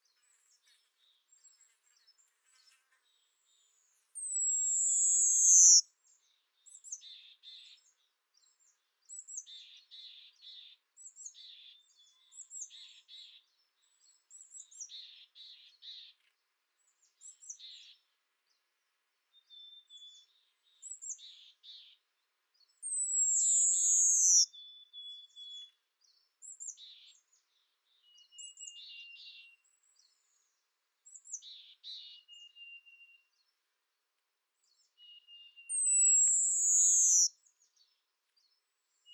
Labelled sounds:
Hume's Leaf Warbler (Phylloscopus humei)
- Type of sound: song